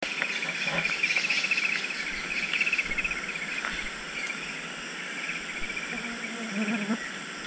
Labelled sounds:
Plum-throated Cotinga (Cotinga maynana)
- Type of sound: wing sound
- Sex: male
- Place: Purus River, Boca do Acre, State of Amazonas, Brazil
- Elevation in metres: 150
- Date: 2017-07-25 10:00
- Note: FCF02224 - Fonoteca Casa da Floresta